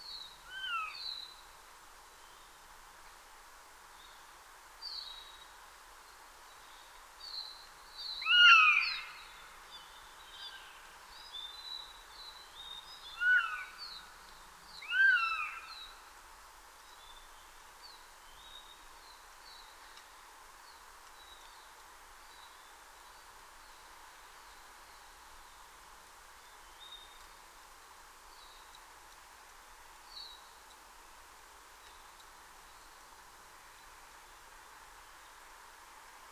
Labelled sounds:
Eurasian Jay (Garrulus glandarius)